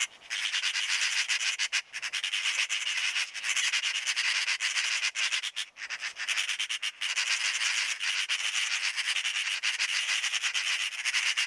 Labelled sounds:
Eurasian Magpie (Pica pica)
- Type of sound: call